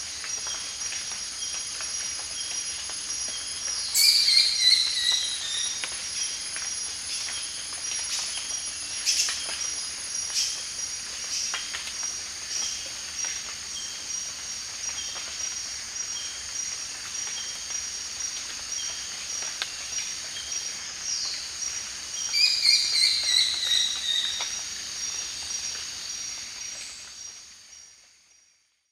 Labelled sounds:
Maroon Woodpecker (Blythipicus rubiginosus)
- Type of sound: song